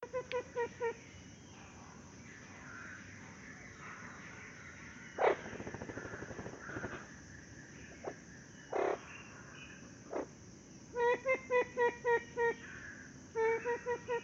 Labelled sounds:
Siamese Fireback (Lophura diardi)
- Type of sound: call
- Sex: male
- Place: Thailand-, Thailand
- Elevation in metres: 360
- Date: 2015-02-26 08:30
- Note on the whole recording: This recording is currently restricted. Explain this. calls along with display